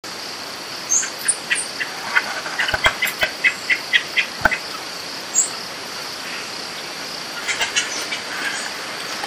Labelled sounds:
Red-crowned Ant Tanager (Habia rubica)
- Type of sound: song
- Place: Trilha dos Tucanos, Tapirai, São Paulo, Brazil
- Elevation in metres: 750
- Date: 2018-09-08 16:37